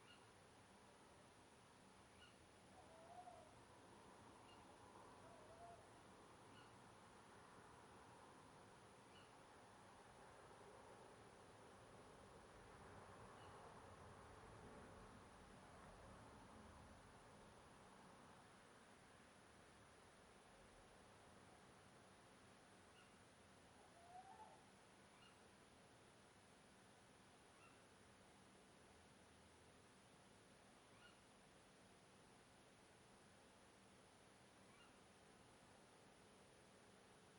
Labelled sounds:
Tawny Owl (Strix aluco)